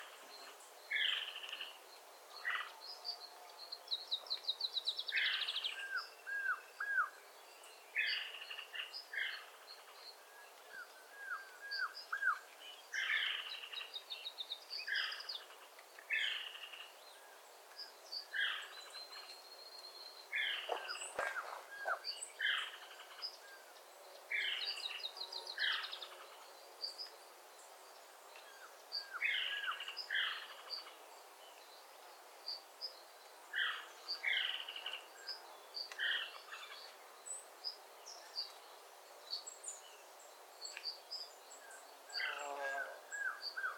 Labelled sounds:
Masked Trogon (Trogon personatus)
- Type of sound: call, song
- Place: Yangana (Arsenio Castillo) (near Yangana), Loja, Loja, Ecuador
- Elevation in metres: 2300
- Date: 2016-10-24 08:30